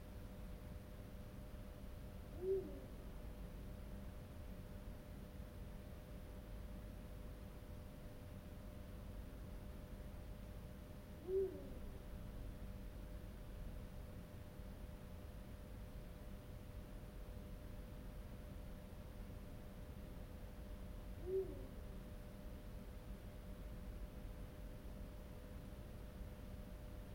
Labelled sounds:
Eurasian Eagle-Owl (Bubo bubo)
- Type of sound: call